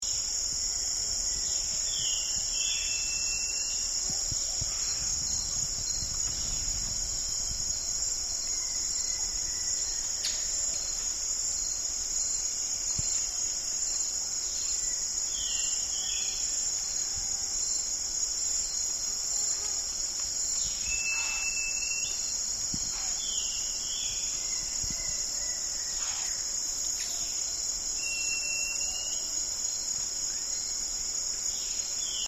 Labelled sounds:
White-masked Antbird (Pithys castaneus)
- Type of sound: song
- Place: Tierra Blanca, Loreto, Peru
- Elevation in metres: 150
- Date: 2008-05-12